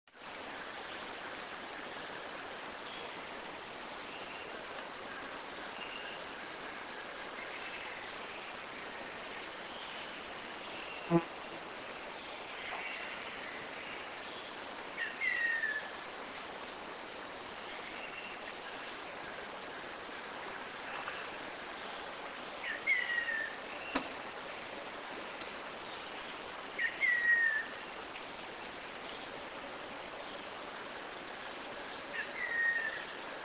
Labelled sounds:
Cinnamon Attila (Attila cinnamomeus)
- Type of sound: song
- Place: Igarapé Serrinha, ESEC Terra do Meio, Altamira/PA, Brazil
- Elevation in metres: 175
- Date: 2008-03-22 08:15